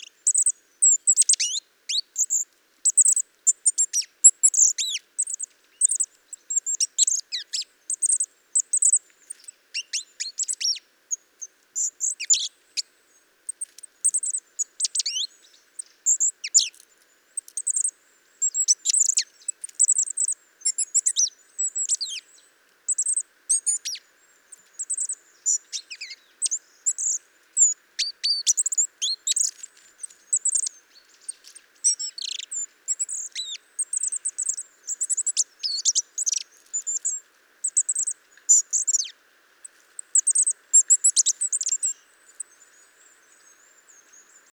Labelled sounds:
Goldcrest (Regulus regulus)
- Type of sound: song